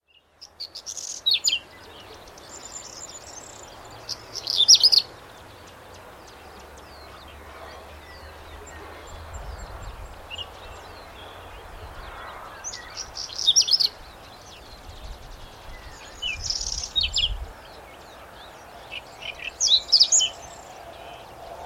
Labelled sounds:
Whinchat (Saxicola rubetra)
- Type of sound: song
- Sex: male
- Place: Gmina Zawonia (near Zawonia), trzebnicki, Lower Silesian Voivodeship, Poland
- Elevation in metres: 180
- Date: 2014-06-02 06:30
- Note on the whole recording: Song of male from typical habitat